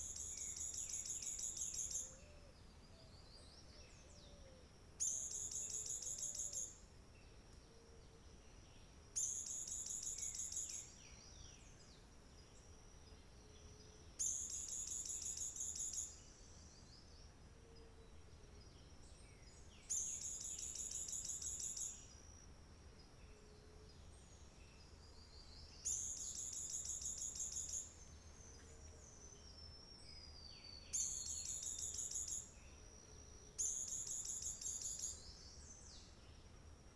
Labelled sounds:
White-throated Hummingbird (Leucochloris albicollis)
- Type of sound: song